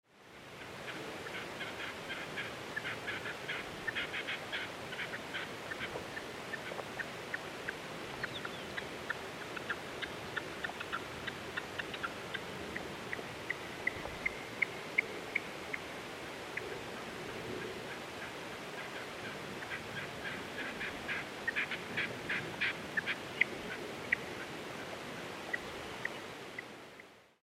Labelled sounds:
Rock Partridge (Alectoris graeca)
- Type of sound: song
- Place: Valdeblore, Alpes-Maritimes, Provence-Alpes-Côte d'Azur, France
- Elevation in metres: 2000
- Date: 2013-06-01 20:08
- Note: 2 confined males answer